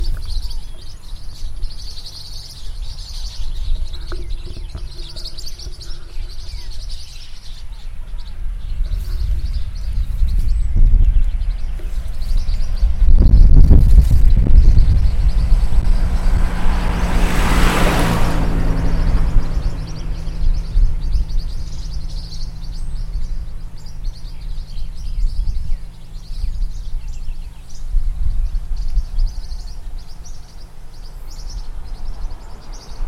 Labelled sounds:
Green-rumped Parrotlet (Forpus passerinus)
- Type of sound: alarm call, call
- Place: Distracción, La Guajira, Colombia
- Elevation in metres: 200
- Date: 2016-06-28 08:30
- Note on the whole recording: A small flock of about 8 individuals were foraging at canopy of a tree near a highway between Distraccion and Tomarrazon. Some flight displays and alarm calls were observed. To my knowledge first sound recording in Colombia of the species. Before many sights and photographic records of this species in the country (see ebird etc.)